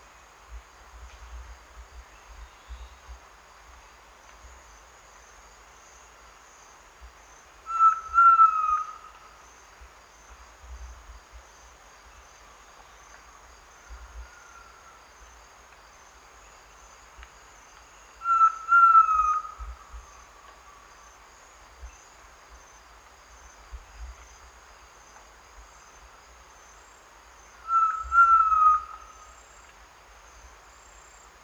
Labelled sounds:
Ochre-striped Antpitta (Grallaria dignissima)
- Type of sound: song